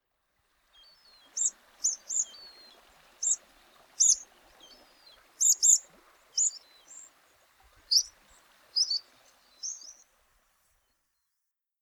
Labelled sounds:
European Rock Pipit (Anthus petrosus)
- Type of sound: call
- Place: Ploubazlanec, Cotes-d'Armor, Bretagne, France
- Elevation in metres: 0
- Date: 2014-08-04 11:07